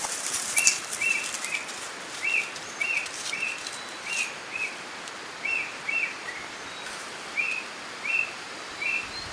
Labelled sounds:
Ornate Hawk-Eagle (Spizaetus ornatus)
- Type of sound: flight call, song
- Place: Santa Rita do Novo Destino, Goiás, Chácara Jayrson, Brazil
- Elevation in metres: 500
- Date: 2022-04-28 8:13